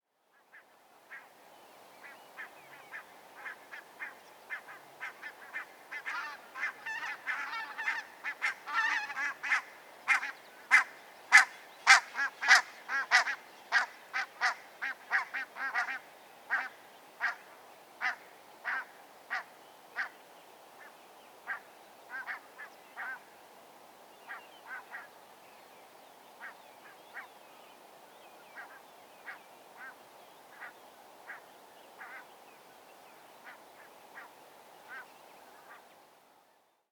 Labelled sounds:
Barnacle Goose (Branta leucopsis)
- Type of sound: flight call
- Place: Kärde, Jõgeva Parish, Jõgeva maakond, Estonia
- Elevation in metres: 80
- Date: 2023-04-26 06:00